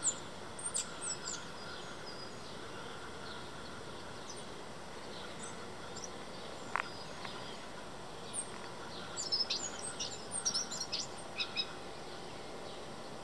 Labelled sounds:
Eurasian Blackcap (Sylvia atricapilla)
- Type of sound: song